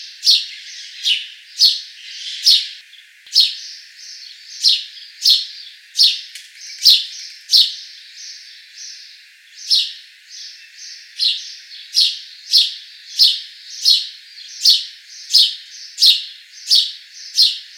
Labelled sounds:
House Sparrow (Passer domesticus)
- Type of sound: song